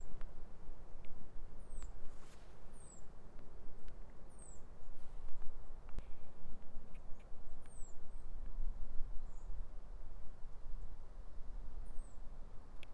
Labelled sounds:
European Robin (Erithacus rubecula)
- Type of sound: call
- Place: Carolles, Manche, Normandie, France
- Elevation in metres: 40
- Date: 2019-11-05 09:00